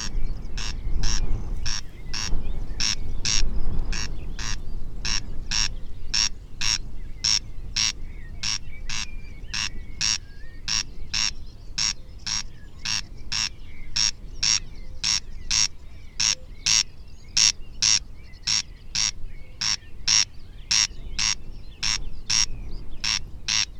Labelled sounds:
Corn Crake (Crex crex)
- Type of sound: song